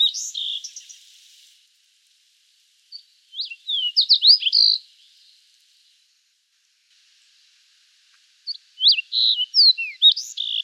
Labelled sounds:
Slate-colored Fox Sparrow (Passerella schistacea)